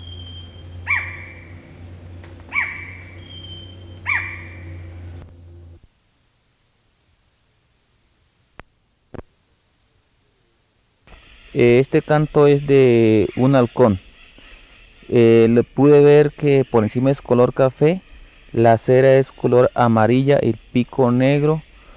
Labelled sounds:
Barred Forest Falcon (Micrastur ruficollis)
- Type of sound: song